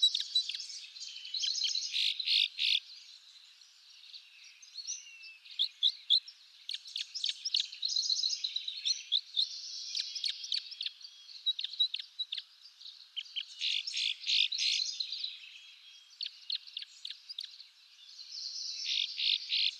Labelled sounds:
Cassia Crossbill (Loxia sinesciuris)